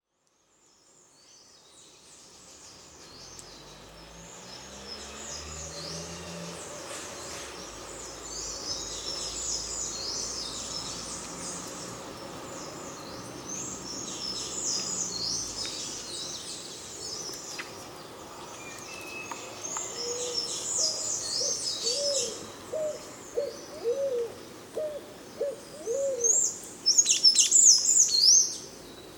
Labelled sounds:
Sayaca Tanager (Thraupis sayaca)
- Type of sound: song
- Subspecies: sayaca
- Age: adult
- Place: Zoológico Municipal de Guarulhos, Guarulhos, São Paulo, Brazil
- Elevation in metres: 750
- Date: 2020-09-23 06:05
- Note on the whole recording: Probably a couple foraging and singing at canopy of exotic trees (Hoevenia dulcis). Recorded with cell phone and homemade parabolic